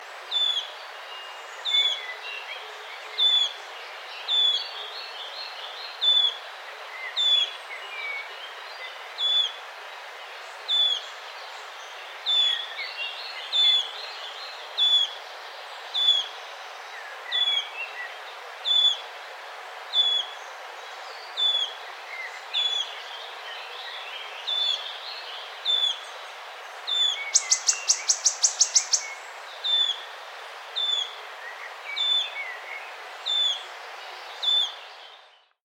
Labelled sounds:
Wood Warbler (Phylloscopus sibilatrix)
- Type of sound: call
- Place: Habkern, Interlaken District, Canton of Bern, Switzerland
- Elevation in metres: 1300
- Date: 2017-06-11 07:00